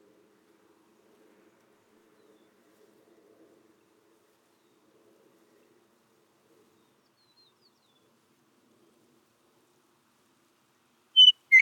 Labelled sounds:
Western Meadowlark (Sturnella neglecta)
- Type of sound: song